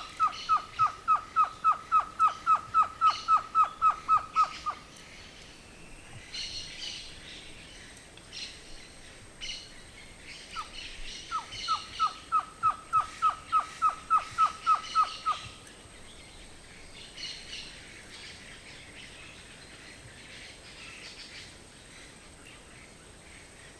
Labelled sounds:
Green-backed Trogon (Trogon viridis)